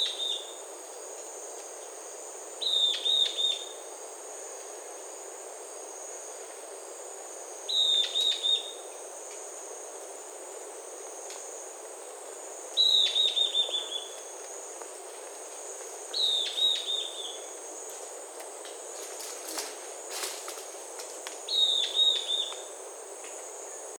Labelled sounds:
Euler's Flycatcher (Lathrotriccus euleri)
- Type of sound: call